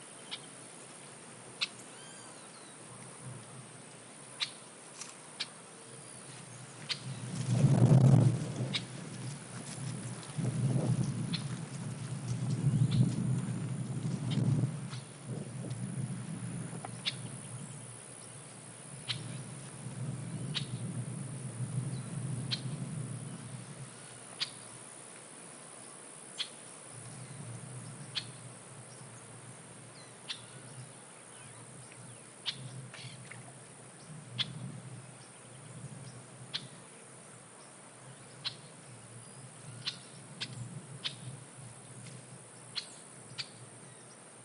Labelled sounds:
Scarlet-headed Blackbird (Amblyramphus holosericeus)
- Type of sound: call